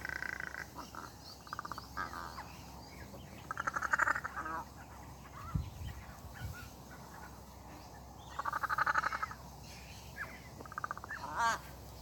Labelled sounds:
Torresian Crow (Corvus orru)